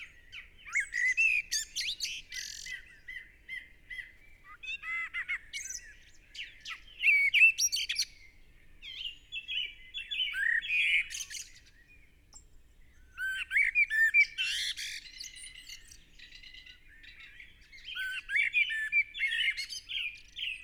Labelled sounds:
Common Blackbird (Turdus merula)
- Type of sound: song